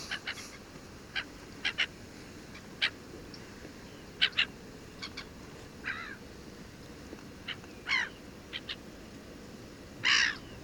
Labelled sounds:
Black-headed Gull (Chroicocephalus ridibundus)
- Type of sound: call
- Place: Observatoire de la Réserve Naturelle de l'Estuaire de la Seine (near Gonfreville-l'Orcher), Seine-Maritime, Normandie, France
- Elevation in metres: 10
- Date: 2022-04-26 20:21